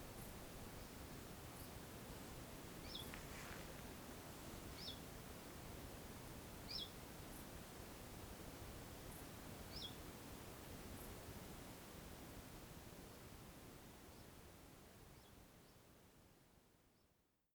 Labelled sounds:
Common Chiffchaff (Phylloscopus collybita)